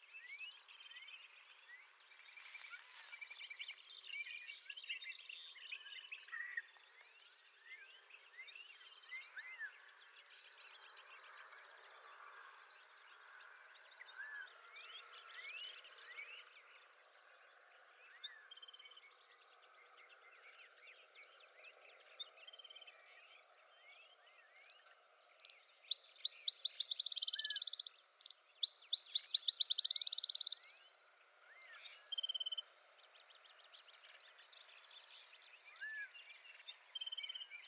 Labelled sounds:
Botteri's Sparrow (Peucaea botterii)
- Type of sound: song